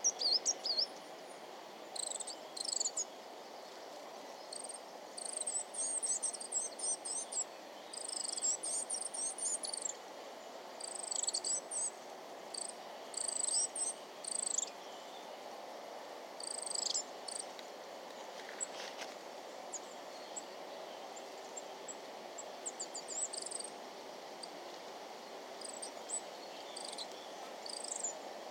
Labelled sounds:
Coal Tit (Periparus ater)